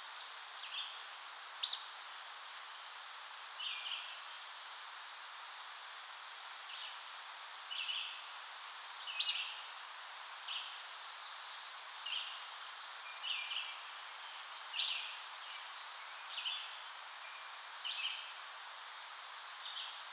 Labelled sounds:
Acadian Flycatcher (Empidonax virescens)
- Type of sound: call